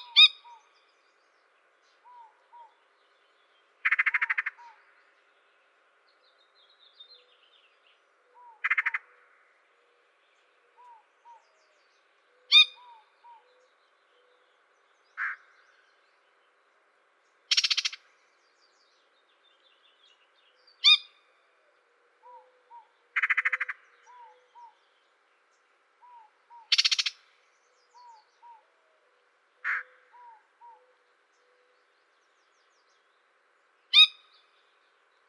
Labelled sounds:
Yellow-breasted Chat (Icteria virens)
- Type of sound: song